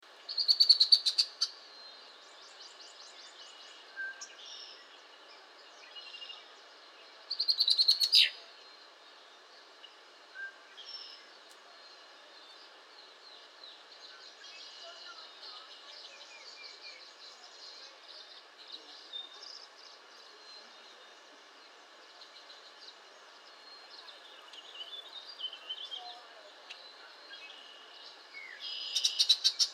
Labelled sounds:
Red-winged Blackbird (Agelaius phoeniceus)
- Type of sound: call, song
- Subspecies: phoeniceus
- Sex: female, male
- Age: adult
- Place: Magee Marsh - boardwalk, Lucas County, Ohio, United States
- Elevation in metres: 170
- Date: 2023-05-15 07:55
- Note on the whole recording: calls from three females; interval shortened at 0:30 with call of a female in flight followed by chek calls of a male; shortened again at 0:40 for harsh, raspy calls from another; shortened at 0:54 for two songs from a male; shortened at 1:17 for a series of good songs from a different male, a female calling off to the side